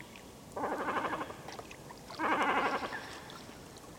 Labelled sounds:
Great Cormorant (Phalacrocorax carbo)
- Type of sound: call
- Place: Villeneuve-d'Ascq, Nord, Hauts-de-France, France
- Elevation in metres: 20
- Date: 2021-02-08 01:50
- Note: Soundtrap by the shore. Night roost